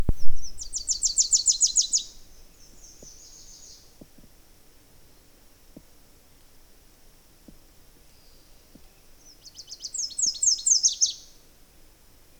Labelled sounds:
Slate-throated Whitestart (Myioborus miniatus)
- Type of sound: song
- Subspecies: miniatus
- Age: adult
- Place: Reserva de la Chara Pinta (Tufted Jay Preserve), Sinaloa, Mexico
- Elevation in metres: 2200
- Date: 2020-07-10 20:30